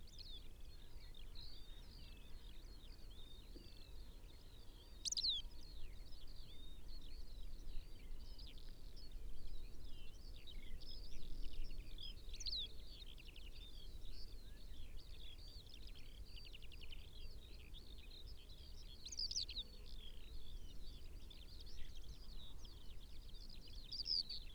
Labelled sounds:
Eurasian Skylark (Alauda arvensis)